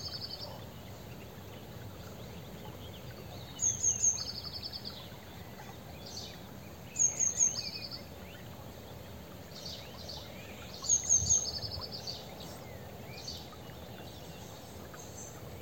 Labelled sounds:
Eurasian Blue Tit (Cyanistes caeruleus)
- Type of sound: song